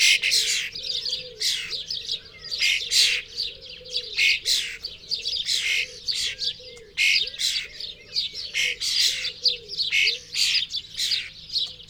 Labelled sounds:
Common Starling (Sturnus vulgaris)